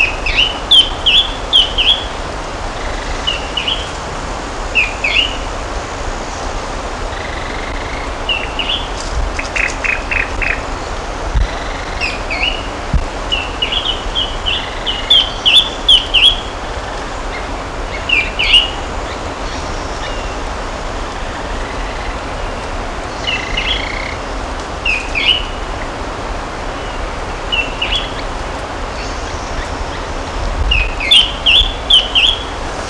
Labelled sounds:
Ferruginous Antbird (Drymophila ferruginea)
- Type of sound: song